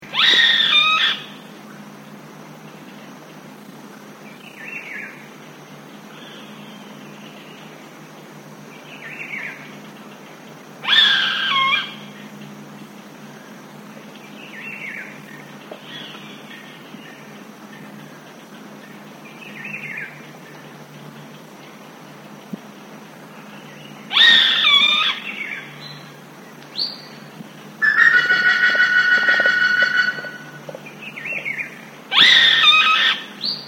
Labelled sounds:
Roadside Hawk (Rupornis magnirostris)
- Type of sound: call
- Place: General location in Beni department, Beni, Bolivia
- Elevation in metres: 125
- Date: 1998-06-19 11:41